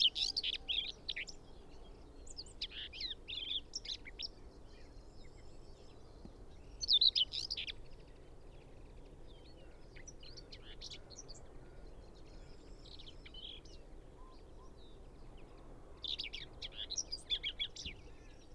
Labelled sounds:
Common Whitethroat (Curruca communis)
- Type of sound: song
- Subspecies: communis
- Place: Ryedale District, (near West Lutton), North Yorkshire, England, United Kingdom
- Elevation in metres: 100
- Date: 2019-04-23 06:18